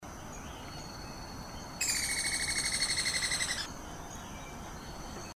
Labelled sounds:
Sepia-capped Flycatcher (Leptopogon amaurocephalus)
- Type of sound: song
- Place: Finca El Danubio, Morelia (Caquetá), Colombia
- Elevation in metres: 400
- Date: 2020-10-17 09:30